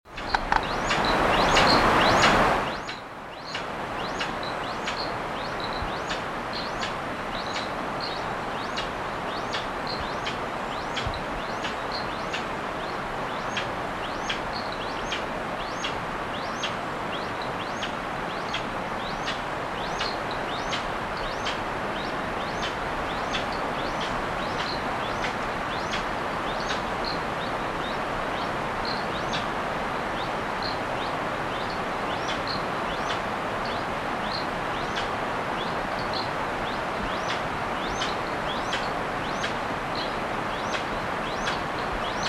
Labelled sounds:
Sickle-winged Guan (Chamaepetes goudotii)
- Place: Área La Ceja/Toche, Colombia
- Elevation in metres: 2800
- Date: 1988-06-10